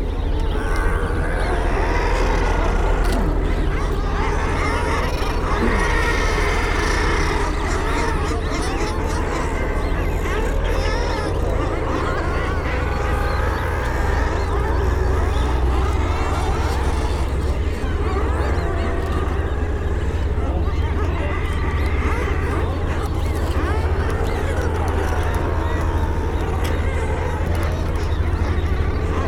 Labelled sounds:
Common Murre (Uria aalge)